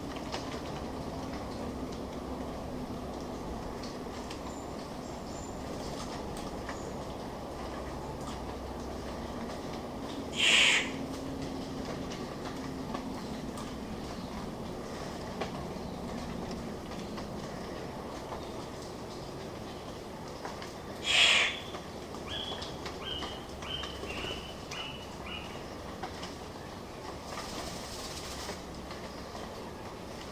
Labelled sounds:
Victoria's Riflebird (Ptiloris victoriae)
- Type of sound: call